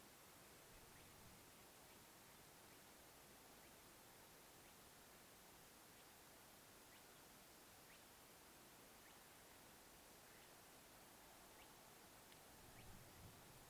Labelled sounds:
Spotted Crake (Porzana porzana)
- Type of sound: song